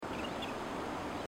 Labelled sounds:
Comb-crested Jacana (Irediparra gallinacea)
- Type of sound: call
- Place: Banora Point, Tweed Shire Council, New South Wales, Australia
- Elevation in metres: 0
- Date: 2017-01-01 12:30
- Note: A bird calling briefly when flushed from a weed-choked canal